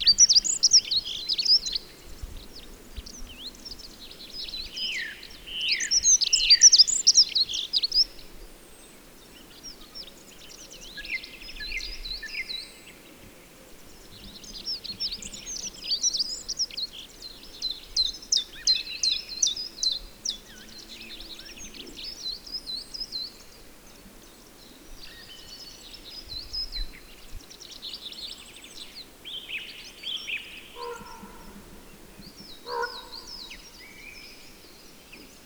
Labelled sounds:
Dunnock (Prunella modularis)